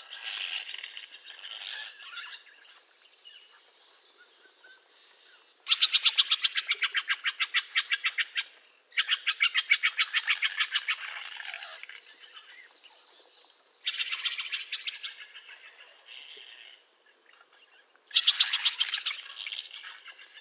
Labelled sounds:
Steller's Jay (Cyanocitta stelleri)
- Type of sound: call